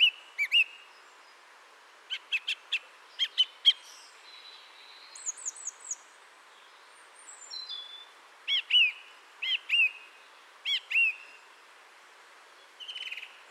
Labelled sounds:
Song Thrush (Turdus philomelos)
- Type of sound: song